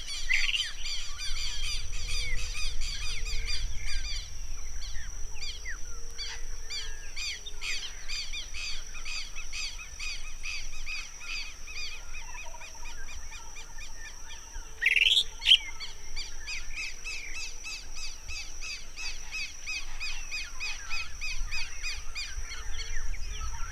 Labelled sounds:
Chalk-browed Mockingbird (Mimus saturninus)
- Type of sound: song